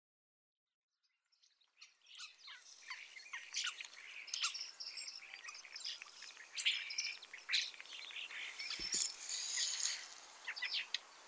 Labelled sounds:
Common Starling (Sturnus vulgaris)
- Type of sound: song
- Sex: female, male
- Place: Giske, Møre og Romsdal, Norway
- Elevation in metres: 0
- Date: 2013-03-22 08:00